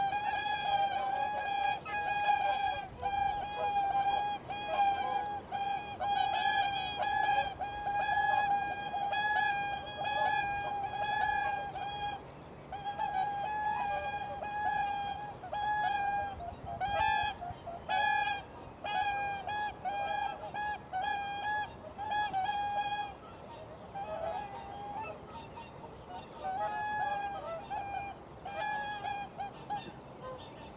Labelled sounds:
Whooper Swan (Cygnus cygnus)
- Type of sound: call
- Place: Gmina Rydzyna (near Tarnowa Łąka), Leszno County, Greater Poland Voivodeship, Poland
- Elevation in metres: 80
- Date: 2022-02-26 09:11